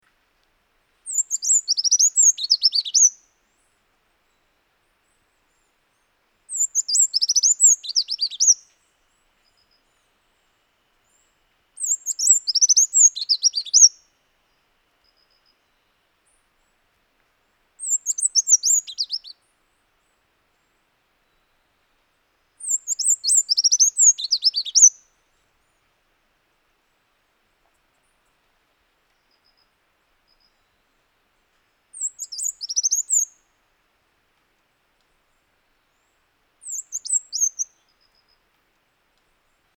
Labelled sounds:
Choco Vireo (Vireo masteri)
- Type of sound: song
- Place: Mashpi Road, Pichincha, Ecuador
- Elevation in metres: 1400
- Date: 2013-02-19 14:20
- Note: response to playback; song from a bird perched near the top of roadside second growth and loosely associated with a flock